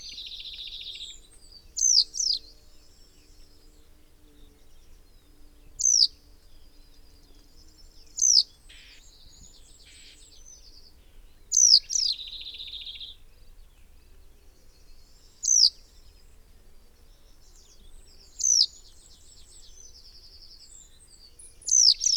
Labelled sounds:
Western Yellow Wagtail (Motacilla flava)
- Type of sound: call